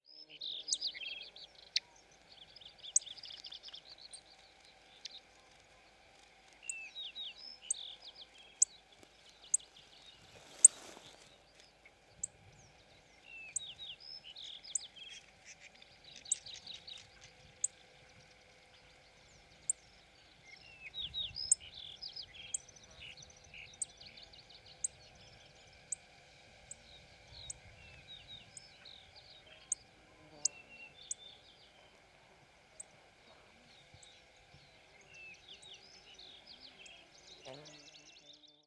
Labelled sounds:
Chestnut-eared Bunting (Emberiza fucata)
- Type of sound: alarm call
- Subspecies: fucata
- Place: Muraviovka Park, Russian Federation
- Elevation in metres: 120
- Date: 2016-06-09 13:59